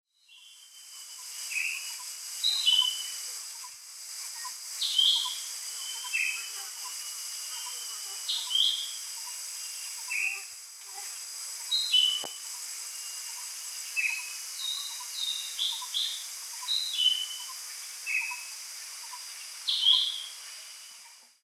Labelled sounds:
Blue-winged Leafbird (Chloropsis moluccensis)
- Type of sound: call
- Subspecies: kinneari
- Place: Na Hin (forest road east of village), Khammouane, Laos
- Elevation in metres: 440
- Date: 2023-06-04 11:45